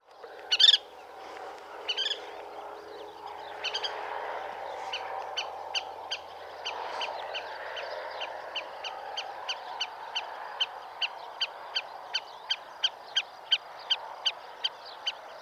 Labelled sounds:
Collared Pratincole (Glareola pratincola)
- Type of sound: call, flight call
- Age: adult, juvenile
- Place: Comarca Metropolitana de Sevilla (near Coria del Río), Seville, Andalusia, Spain
- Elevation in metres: 0
- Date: 2023-06-17 11:00